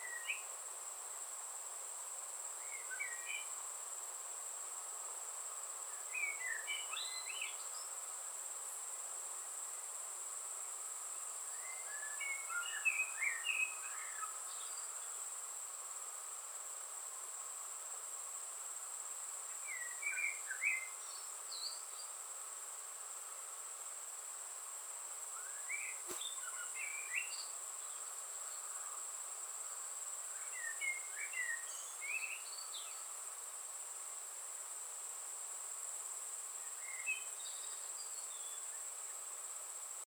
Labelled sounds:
Common Blackbird (Turdus merula)